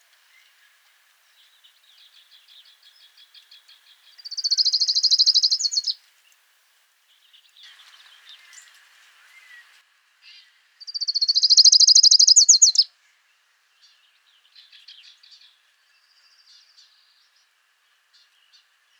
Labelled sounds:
Lucy's Warbler (Leiothlypis luciae)
- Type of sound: song